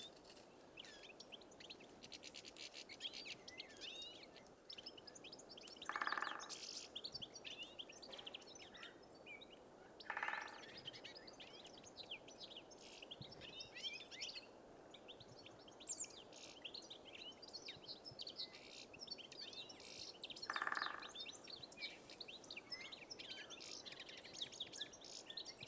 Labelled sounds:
European Goldfinch (Carduelis carduelis)
- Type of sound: song